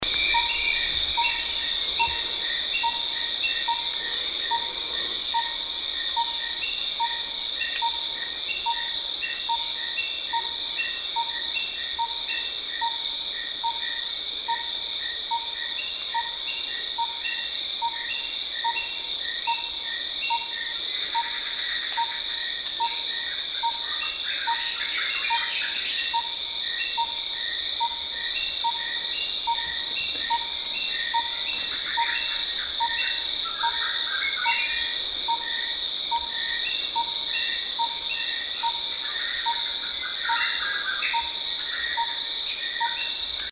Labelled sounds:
Red-rumped Tinkerbird (Pogoniulus atroflavus)
- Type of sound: song
- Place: Korup National Park, Cameroon
- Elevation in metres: 100
- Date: 2012-03-30
- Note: Singing from the canopy